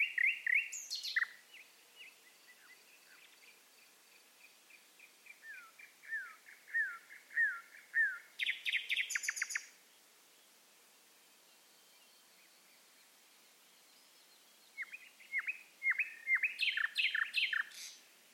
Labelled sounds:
Common Nightingale (Luscinia megarhynchos)
- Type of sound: song